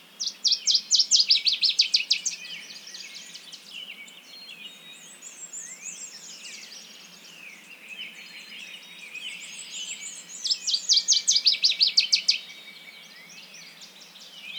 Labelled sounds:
Northern Waterthrush (Parkesia noveboracensis)